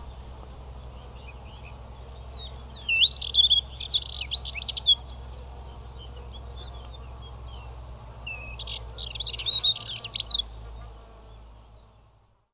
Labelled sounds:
Spectacled Warbler (Curruca conspicillata)
- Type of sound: song